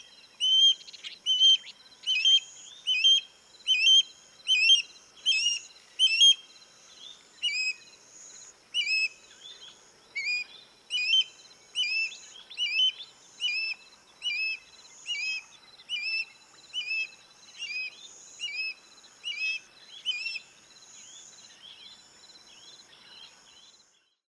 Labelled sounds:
Western Osprey (Pandion haliaetus)
- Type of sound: flight call